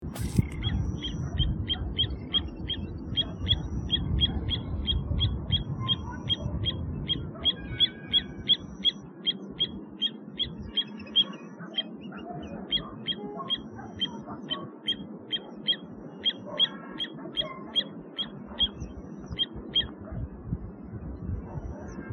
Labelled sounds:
Little Ringed Plover (Charadrius dubius)
- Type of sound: alarm call
- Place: Tata Dam, Lonavala, Maval Taluka, Pune District, Maharashtra, India
- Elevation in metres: 600
- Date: 2023-03-18 08:33